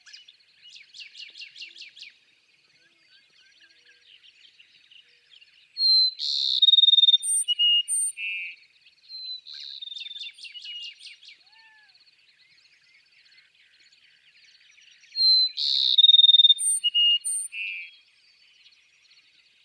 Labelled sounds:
Cassin's Sparrow (Peucaea cassinii)
- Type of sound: dawn song